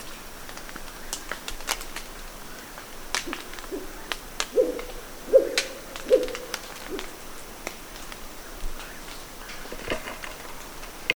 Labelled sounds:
Mottled Owl (Strix virgata)
- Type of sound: song